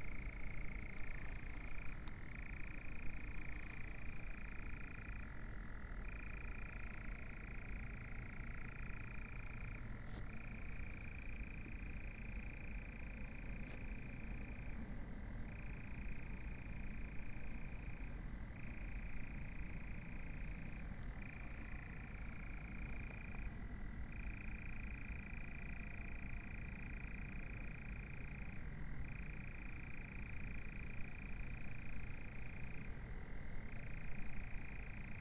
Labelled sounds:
European Nightjar (Caprimulgus europaeus)
- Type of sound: song